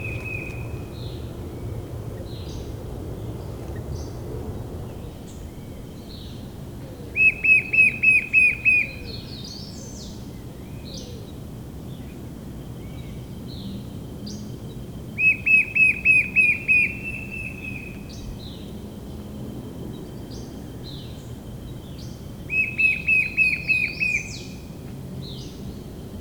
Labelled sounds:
White-shouldered Fire-eye (Pyriglena leucoptera)
- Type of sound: song